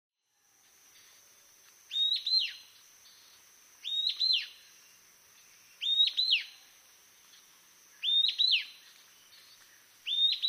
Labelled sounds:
Dot-backed Antbird (Hylophylax punctulatus)
- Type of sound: song
- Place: Matraca trail, Inirida, Guainia, Colombia
- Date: 2021-11-21 08:30